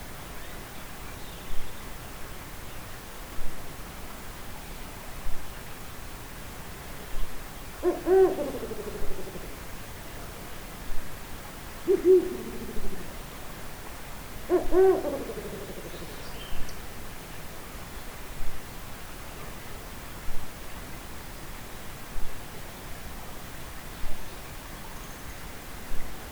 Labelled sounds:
Lesser Horned Owl (Bubo magellanicus)
- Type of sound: song